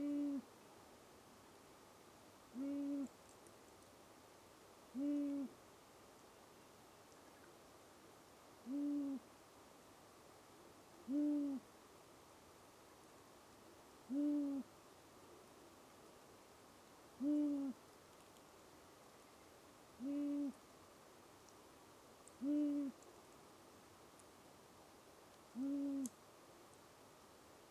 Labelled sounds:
Long-eared Owl (Asio otus)
- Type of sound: call